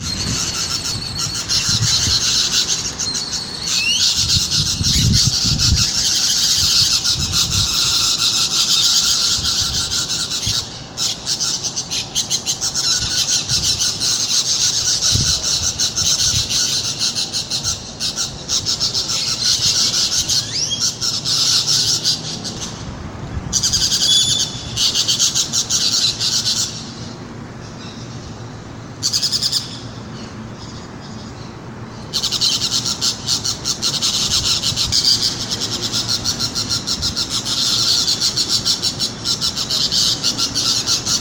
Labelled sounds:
Orange-chinned Parakeet (Brotogeris jugularis)
- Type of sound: song
- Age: adult
- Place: Costa del Este, near Panama City, Panama
- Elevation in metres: 0
- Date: 2020-03-26 07:06